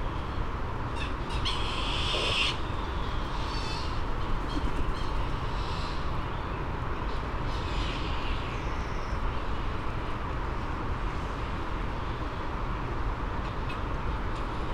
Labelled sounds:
Bonin Petrel (Pterodroma hypoleuca)